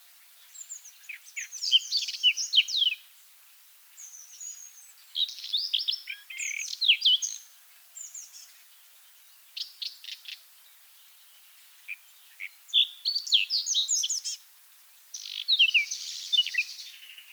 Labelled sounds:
Whinchat (Saxicola rubetra)
- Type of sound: song